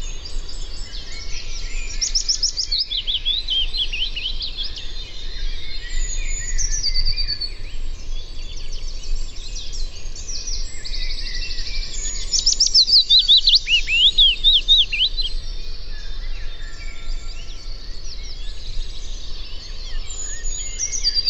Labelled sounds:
Willow Warbler (Phylloscopus trochilus)
- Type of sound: song